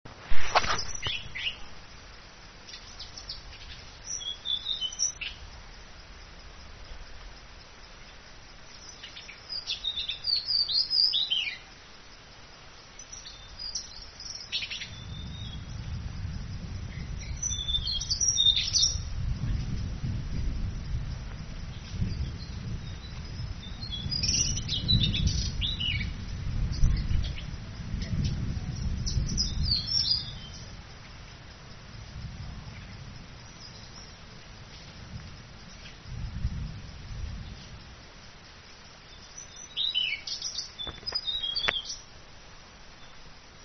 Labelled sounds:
Pale-chinned Blue Flycatcher (Cyornis poliogenys)
- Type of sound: song
- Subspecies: poliogenys
- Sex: male
- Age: adult
- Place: Garbhanga Forest Reserve, Guwahati, Kamrup, Assam, India
- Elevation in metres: 130
- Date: 2020-08-27 00:30